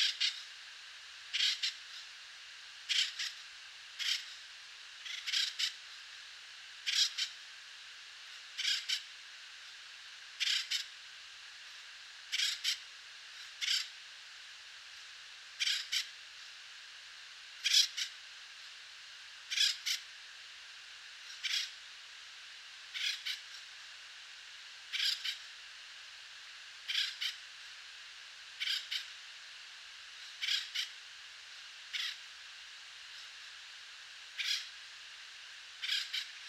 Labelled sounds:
Acorn Woodpecker (Melanerpes formicivorus)
- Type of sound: song